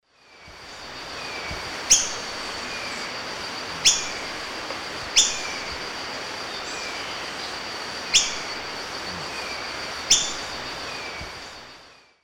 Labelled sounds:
Montane Foliage-gleaner (Anabacerthia striaticollis)
- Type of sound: call
- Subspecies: montana
- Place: Napo: Guagua Sumaco, Ecuador
- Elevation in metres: 1135
- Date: 1997-05-19